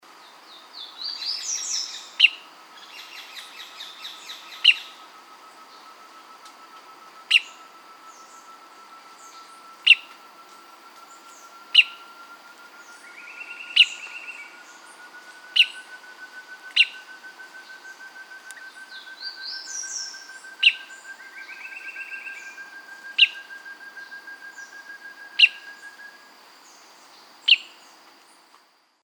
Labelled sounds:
White-shouldered Fire-eye (Pyriglena leucoptera)
- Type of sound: call
- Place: Macaé de Cima, Nova Friburgo, RJ, Brazil
- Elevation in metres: 900
- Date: 2001-03-12 08:00
- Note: Humid montane forest. This is Call D in our DVD-ROM 'Birds of Brazil'